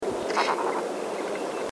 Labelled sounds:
Steller's Eider (Polysticta stelleri)
- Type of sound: call
- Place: Freshwater Lake, Barrow, North Slope Borough, Alaska, United States
- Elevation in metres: 10
- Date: 2015-06-13 16:22